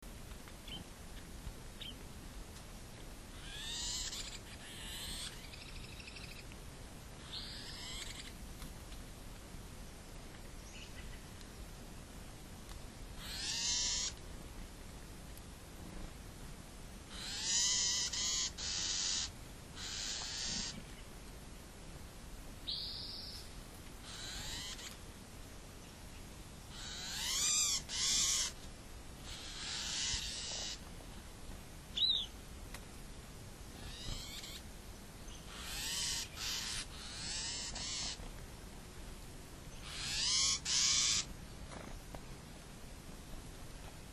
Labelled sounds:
Hutton's Vireo (Vireo huttoni)
- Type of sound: call
- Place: Shirley, Vancouver Island, British Columbia, Canada
- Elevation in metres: 120
- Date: 2010-07-15 08:10
- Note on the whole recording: Calls from one adult and two begging fledged young